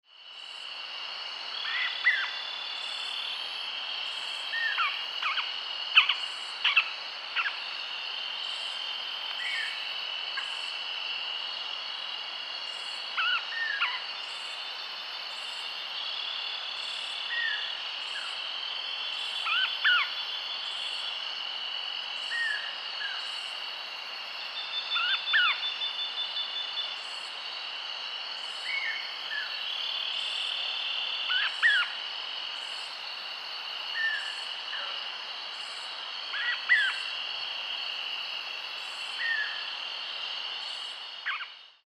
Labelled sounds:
Wallace's Owlet-nightjar (Aegotheles wallacii)
- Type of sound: call, calls
- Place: Usage headwaters, West Sepik Province, Papua New Guinea
- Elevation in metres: 950
- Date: 2009-12-10 20:30